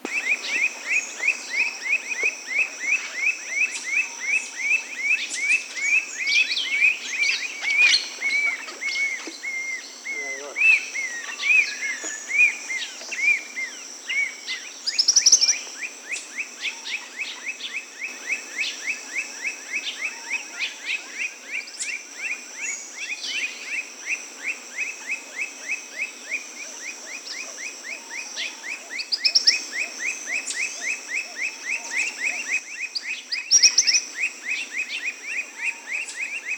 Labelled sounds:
Black-breasted Puffbird (Notharchus pectoralis)
- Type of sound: song
- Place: Humedal de Yalare, south of San Lorenzo, Esmeraldas, Ecuador
- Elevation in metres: 30
- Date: 2001-04-07 00:00